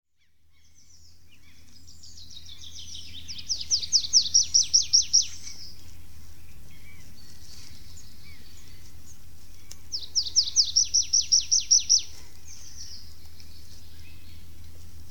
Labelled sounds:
Tree Pipit (Anthus trivialis)
- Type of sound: song
- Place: Saltfjärden, Kirkkonummi, Uusimaa, Finland
- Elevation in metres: 10
- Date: 2014-04-27 09:47